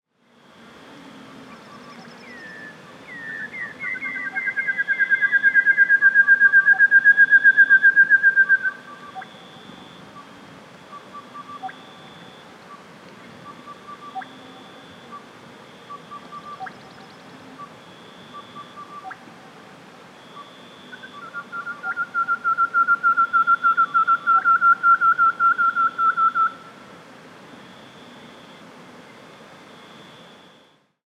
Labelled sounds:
Spiny-cheeked Honeyeater (Acanthagenys rufogularis)
- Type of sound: song
- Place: Paroo Darling National Park, New South Wales, Australia
- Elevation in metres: 120
- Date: 2020-08-30 17:30